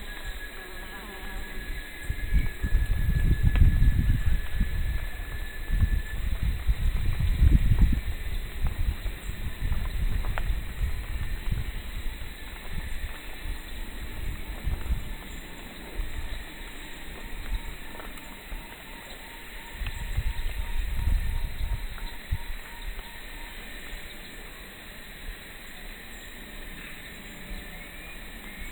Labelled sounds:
Spotted Bamboowren (Psilorhamphus guttatus)
- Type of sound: song